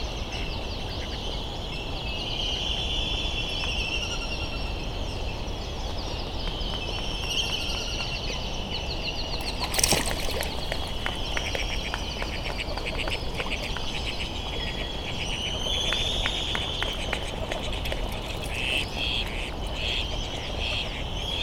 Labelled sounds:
Laysan Duck (Anas laysanensis)
- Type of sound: call